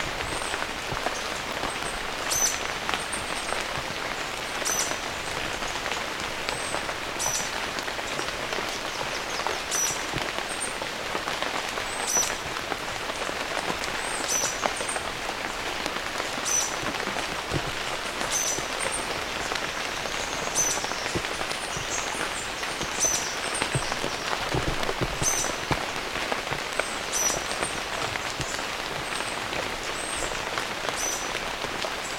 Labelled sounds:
Rufous-breasted Flycatcher (Leptopogon rufipectus)